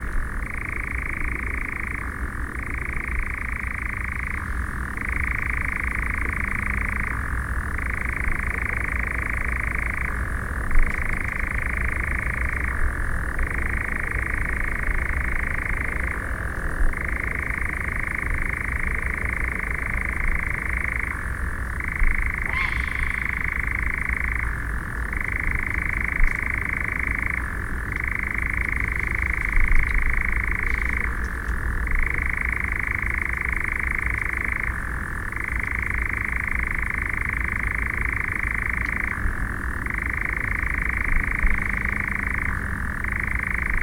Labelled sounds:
European Nightjar (Caprimulgus europaeus)
- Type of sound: song
- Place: Knesselare, Oost-Vlaanderen, Vlaanderen, Belgium
- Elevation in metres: 20
- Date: 2021-07-19 23:00